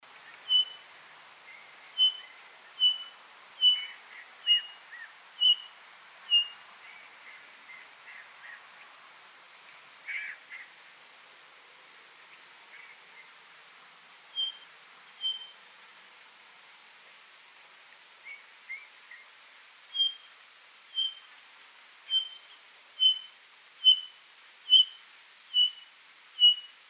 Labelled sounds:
Pririt Batis (Batis pririt)
- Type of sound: song
- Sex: male
- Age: adult
- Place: Route 356 nr Route 355, Breede River DC, Cape Winelands, Western Cape, South Africa
- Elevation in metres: 750
- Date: 2019-10-22 11:42